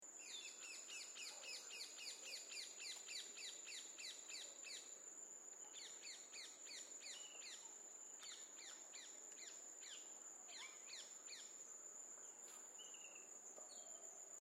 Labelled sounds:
Rose-ringed Parakeet (Psittacula krameri)
- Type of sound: song
- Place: Bommayapalayam, Villupuram, Tamil Nadu, India
- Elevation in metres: 50
- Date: 2016-12-28 18:30
- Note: I was, in the end of the day, in deep part of the forest. This bird was moving place often